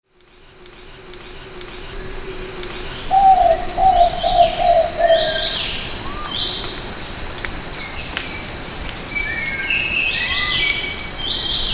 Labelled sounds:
Whiskered Pitta (Erythropitta kochi)
- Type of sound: song
- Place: Hamut, Baliuag, Sierra Madre Mountains, Luzon, Philippines
- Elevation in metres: 1200